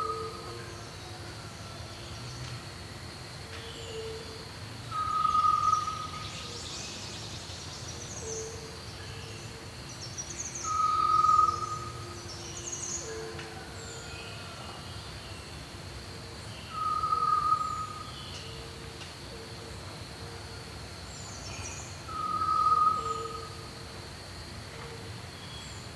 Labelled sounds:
Grey Tinamou (Tinamus tao)
- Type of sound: advertising song of female